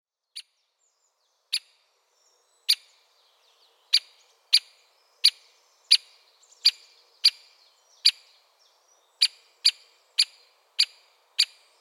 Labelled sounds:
Great Spotted Woodpecker (Dendrocopos major)
- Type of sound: call
- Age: adult
- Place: Tjörnedalaskogen, Baskemölla, Simrishamn Municipality, Skåne County, Sweden
- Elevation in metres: 40
- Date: 2024-04-12 11:00
- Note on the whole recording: SNR 53db (ISO/ITU). Highpass filter + normalizing. This bird was calling from the top of a spruce. Then it flew away and started drumming from a tree in the neighbourhood